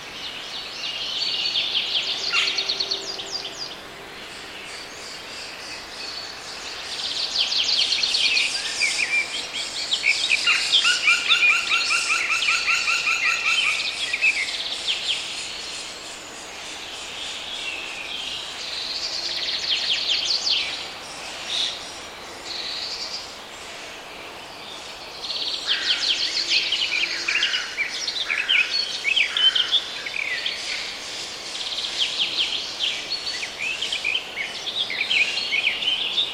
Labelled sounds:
Black Woodpecker (Dryocopus martius)
- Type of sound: song